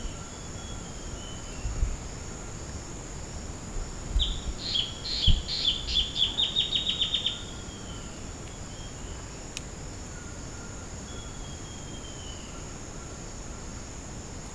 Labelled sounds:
Striated Antbird (Drymophila devillei)
- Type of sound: song
- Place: Trocha Colpa 2, Peru
- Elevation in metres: 2